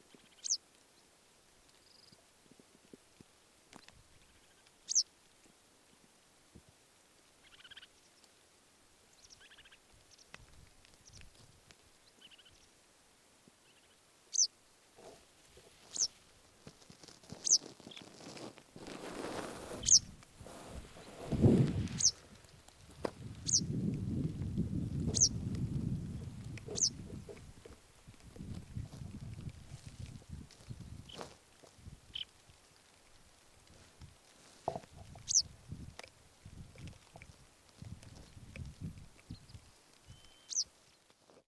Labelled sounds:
Eastern Yellow Wagtail (Motacilla tschutschensis)